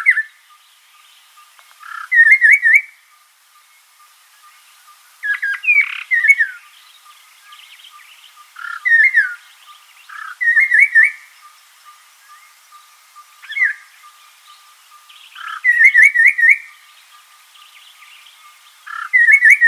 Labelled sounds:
Chorister Robin-Chat (Cossypha dichroa)
- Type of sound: song